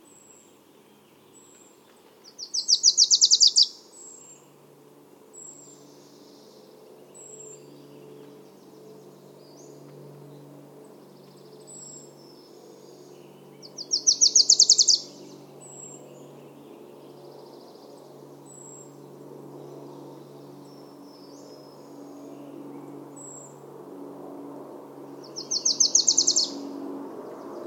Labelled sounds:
Wilson's Warbler (Cardellina pusilla)
- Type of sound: song
- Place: Olympia, Thurston County, Washington, United States
- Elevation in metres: 20
- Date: 2019-05-01 08:00